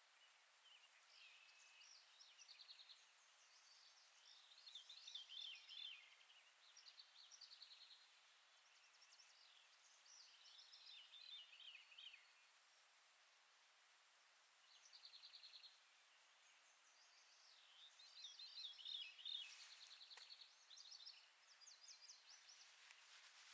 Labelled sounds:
Veery (Catharus fuscescens)